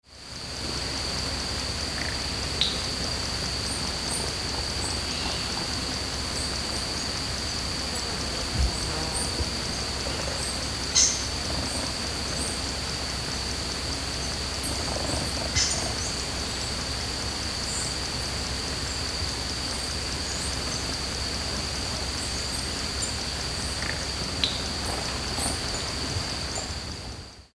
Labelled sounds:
Plumbeous Tyrant (Knipolegus cabanisi)
- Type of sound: song, display song
- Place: Jujuy: PN Calilegua, Argentina
- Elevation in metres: 1500
- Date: 2000-02-01 18:00
- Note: drr-pit while shooting 2 m up and down again displaying white wing patch. Tape ref. (B 20-24)